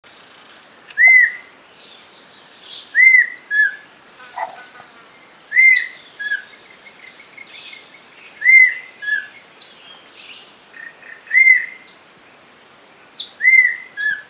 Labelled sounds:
Large-headed Flatbill (Ramphotrigon megacephalum)
- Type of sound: song
- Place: Foz do Iguaçu, Foz do Iguaçu, Paraná, Brazil
- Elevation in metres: 180
- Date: 2017-09-23 08:54